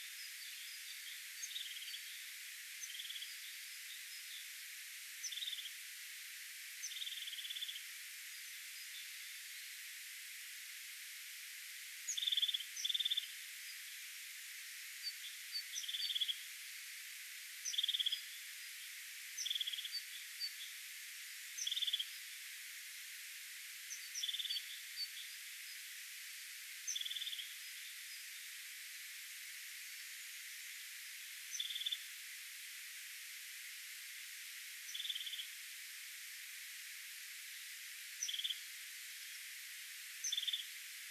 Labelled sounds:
European Crested Tit (Lophophanes cristatus)
- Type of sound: song